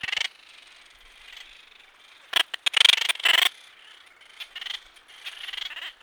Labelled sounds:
Black Noddy (Anous minutus)
- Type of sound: call
- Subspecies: minutus
- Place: Lady Eliott Island Airstrip (near Bogie), Gladstone Regional, Queensland, Australia
- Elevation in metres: 0
- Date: 2019-11-25 11:45